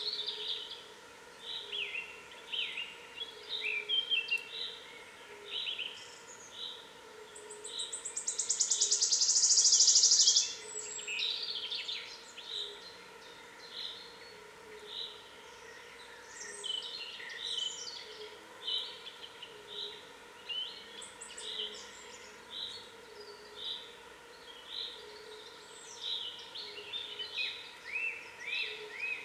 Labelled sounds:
Wood Warbler (Phylloscopus sibilatrix)
- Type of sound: song